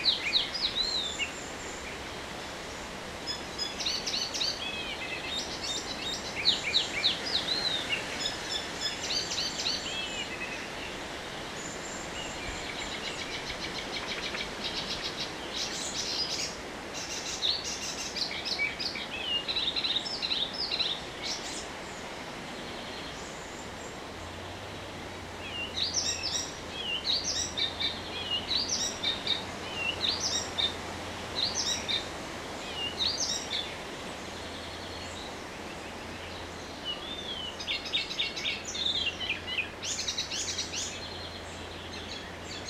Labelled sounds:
Icterine Warbler (Hippolais icterina)